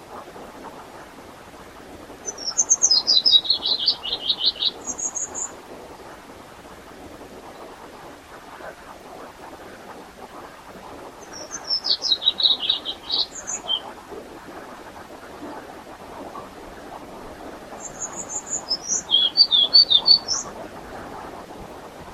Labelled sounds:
Semicollared Flycatcher (Ficedula semitorquata)